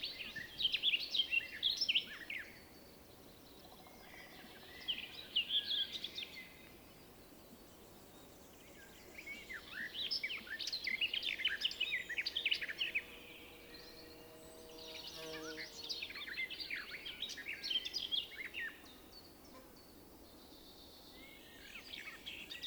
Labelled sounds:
Garden Warbler (Sylvia borin)
- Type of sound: song